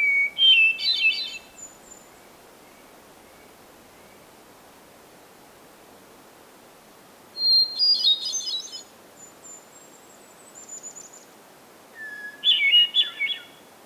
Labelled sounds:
Hermit Thrush (Catharus guttatus)
- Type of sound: song